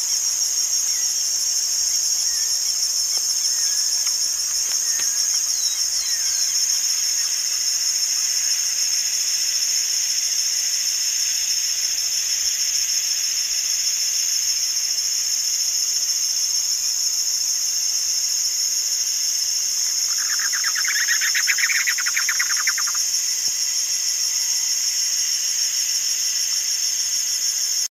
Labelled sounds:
Chotoy Spinetail (Schoeniophylax phryganophilus)
- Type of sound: song